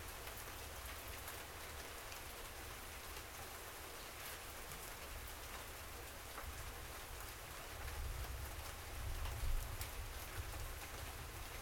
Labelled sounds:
Ameline Swiftlet (Aerodramus amelis)
- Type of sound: masl approx echo location